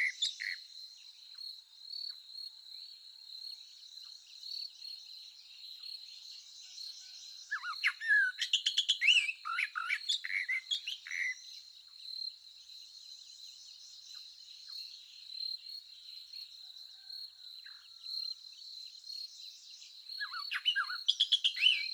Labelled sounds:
Blue Mockingbird (Melanotis caerulescens)